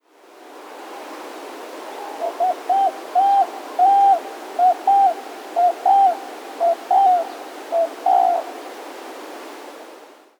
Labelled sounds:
Common Crane (Grus grus)
- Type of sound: call
- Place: Gmina Białośliwie (near Dębówko Nowe), Powiat pilski, wielkopolskie, Poland
- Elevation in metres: 90
- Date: 2019-08-22 05:38